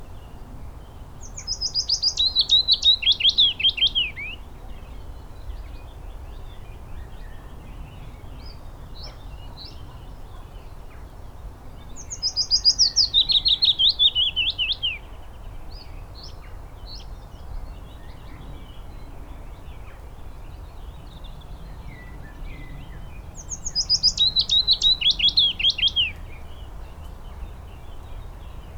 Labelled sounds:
Willow Warbler (Phylloscopus trochilus)
- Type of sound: song
- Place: Sutton Park, Birmingham, England, United Kingdom
- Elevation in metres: 140
- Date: 2018-05-21 11:12
- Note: Singing from birch trees on a hot day. No editing. Olympus LS12 and Sennheiser ME66